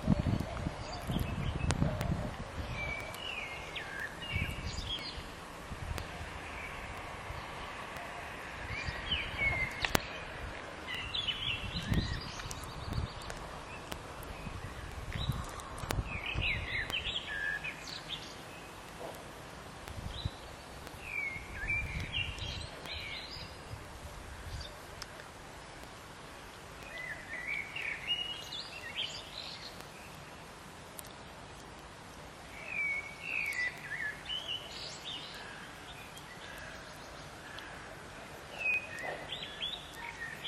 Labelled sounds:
Common Blackbird (Turdus merula)
- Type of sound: song